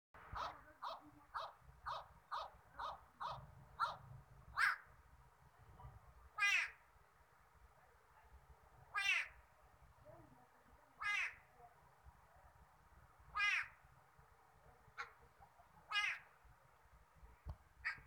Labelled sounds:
White-bellied Go-away-bird (Crinifer leucogaster)
- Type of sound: call
- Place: tawi conservancy, amboseli, Kenya
- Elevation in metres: 1200
- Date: 2017-06-07 08:30